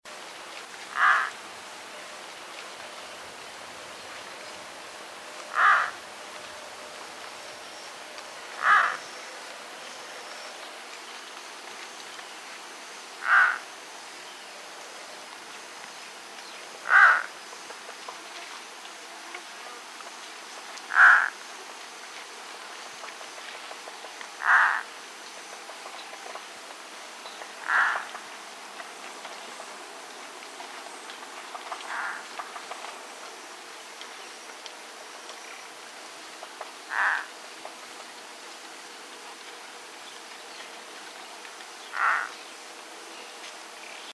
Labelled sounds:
Barred Antshrike (Thamnophilus doliatus)
- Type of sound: call
- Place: Rio Purus, Santa Rosa do Purus, Acre, Brazil
- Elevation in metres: 200
- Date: 2008-08-05 12:31